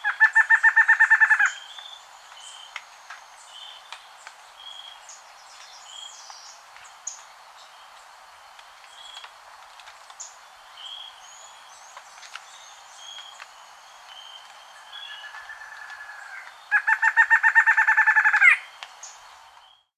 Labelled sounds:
Chestnut-backed Antshrike (Thamnophilus palliatus)